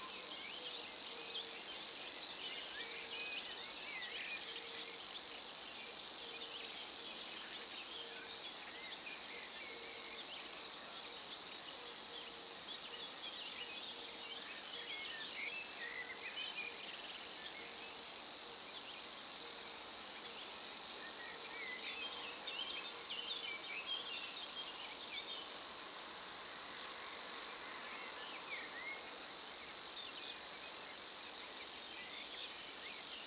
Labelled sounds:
Savi's Warbler (Locustella luscinioides)